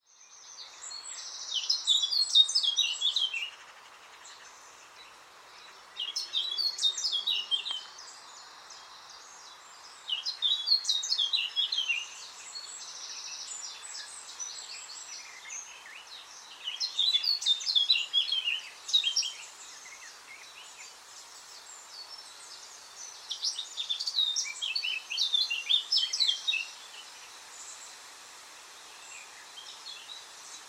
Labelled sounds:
Eurasian Blackcap (Sylvia atricapilla)
- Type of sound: song
- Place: Genneper Parken, Eindhoven, Noord-Brabant, Netherlands
- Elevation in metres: 20
- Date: 2020-06-20 12:09